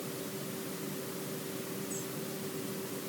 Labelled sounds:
European Robin (Erithacus rubecula)
- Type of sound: nocturnal flight call
- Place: Home, Highland Council, Scotland, United Kingdom
- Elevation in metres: 70
- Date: 2020-05-09 00:00